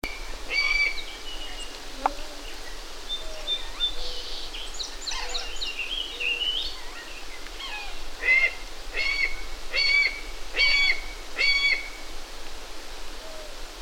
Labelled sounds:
Red-tailed Hawk (Buteo jamaicensis)
- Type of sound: call
- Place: 3 km south of Fishing Lake, SK, Canada
- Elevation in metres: 3
- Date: 2013-06-04 19:49